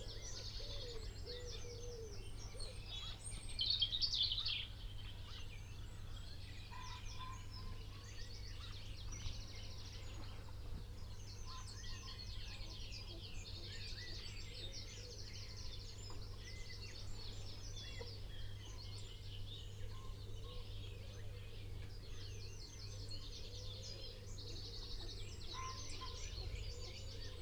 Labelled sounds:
European Robin (Erithacus rubecula)
- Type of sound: song